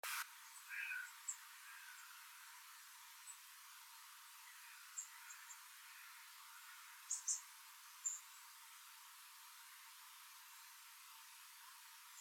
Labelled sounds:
Marsh Tit (Poecile palustris)
- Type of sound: call
- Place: Siebentischwald, Augsburg, Bavarian Swabia, Bavaria, Germany
- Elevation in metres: 500
- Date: 2017-11-07 15:00